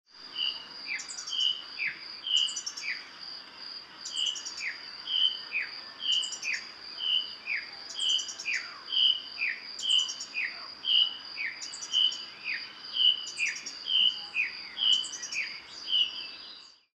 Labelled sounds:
Rüppell's Robin-Chat (Cossypha semirufa)
- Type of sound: call
- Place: Lake Bishoftu, Ethiopia
- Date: 2015-12-19 6:00